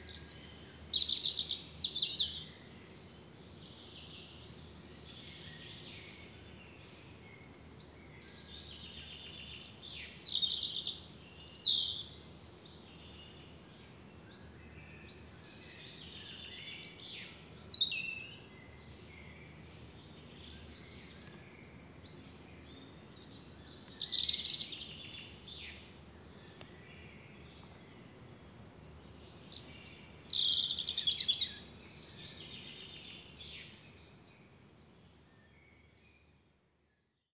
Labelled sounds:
European Robin (Erithacus rubecula)
- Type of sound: song